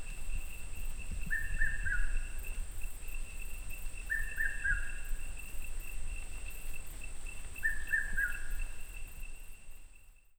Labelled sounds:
Red-chested Cuckoo (Cuculus solitarius)
- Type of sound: song